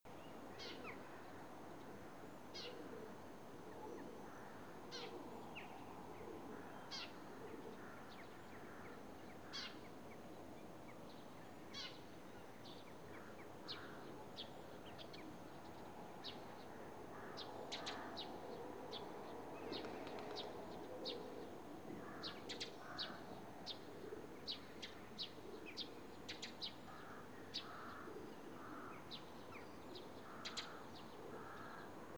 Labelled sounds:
Eurasian Tree Sparrow (Passer montanus)
- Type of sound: alarm call, song
- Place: Arles, Bouches-du-Rhône, Provence-Alpes-Côte d'Azur, France
- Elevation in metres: 10
- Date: 2020-04-26 06:25